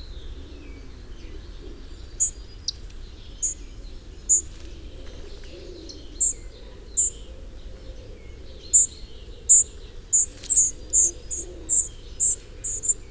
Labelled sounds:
Spotted Flycatcher (Muscicapa striata)
- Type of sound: call